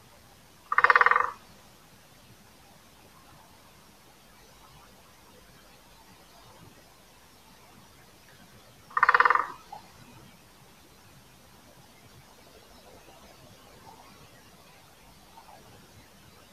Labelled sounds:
Great Spotted Woodpecker (Dendrocopos major)
- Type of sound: drumming